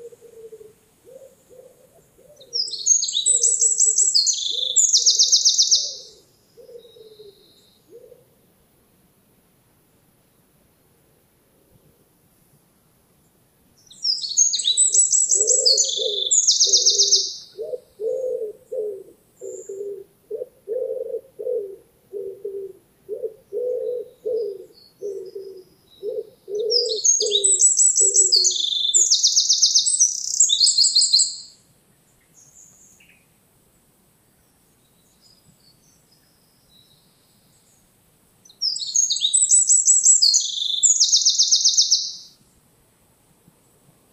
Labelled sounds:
Eurasian Wren (Troglodytes troglodytes)
- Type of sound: song